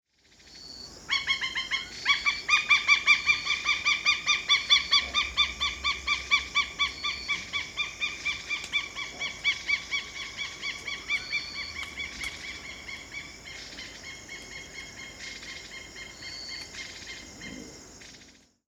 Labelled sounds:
African Wattled Lapwing (Vanellus senegallus)
- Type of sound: call
- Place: Kafue National Park, Zambia
- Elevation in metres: 1100
- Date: 2023-08-22 19:00